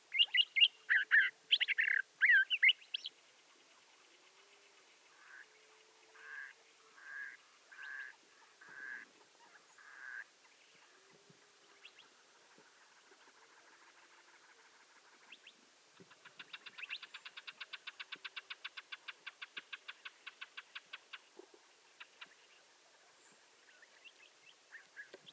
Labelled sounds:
Curve-billed Thrasher (Toxostoma curvirostre)